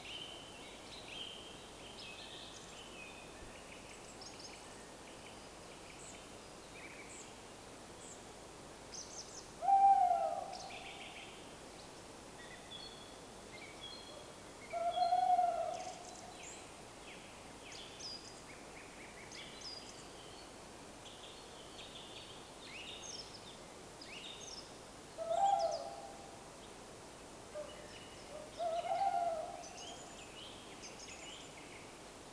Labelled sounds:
Tawny Owl (Strix aluco)
- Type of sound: song